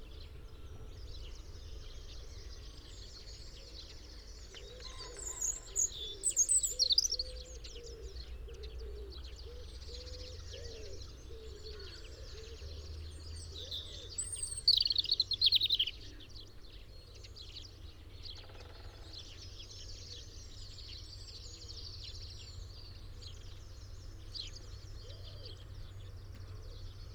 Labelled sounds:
European Robin (Erithacus rubecula)
- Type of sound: song